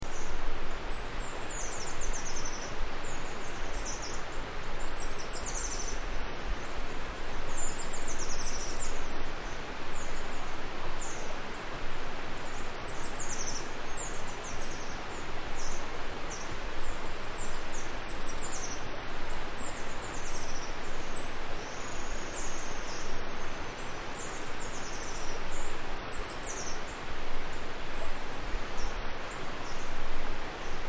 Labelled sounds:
Handsome Flycatcher (Nephelomyias pulcher)
- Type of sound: song
- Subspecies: bellus
- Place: Guacamayos Ridge, Napo, Ecuador
- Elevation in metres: 2300
- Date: 2008-12-03 07:40